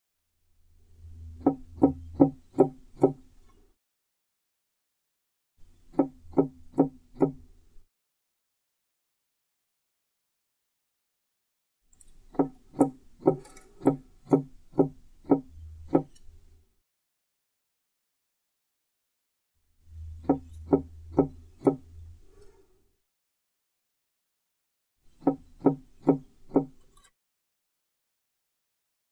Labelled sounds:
Southern Oak Bush-cricket (Meconema meridionale)
- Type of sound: calling song
- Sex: male
- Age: adult
- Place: Purfleet, Essex, England, United Kingdom
- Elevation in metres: 0
- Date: 2020-08-17 02:00
- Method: studio recording
- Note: Drumming (sonation) from a single captive male Southern Oak Bush-cricket (Meconema meridionale) in a terrarium at night. A series of 3-8 abrupt (100ms), low frequency sounds (0.1-1.4 kHz) produced from the male tapping its hind leg on Ivy leaves in the presence of a female. At peak activity it produced 11 drumming bursts in one minute (at 25.1°C ambient room temp). Drumming bursts lasting between 0.8 and 3.6 secs. Note: the volume here has been increased in the processed sound file, but the tapping was actually audible across the room under near-silent conditions